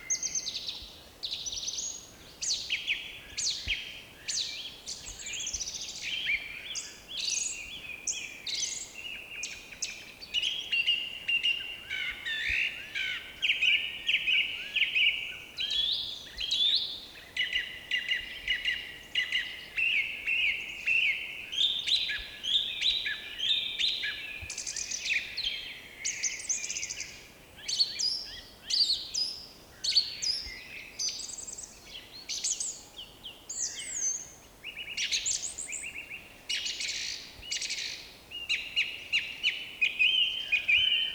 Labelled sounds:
Song Thrush (Turdus philomelos)
- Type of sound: song